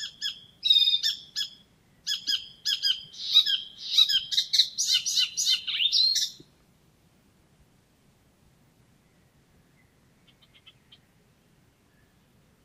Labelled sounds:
Icterine Warbler (Hippolais icterina)
- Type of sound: song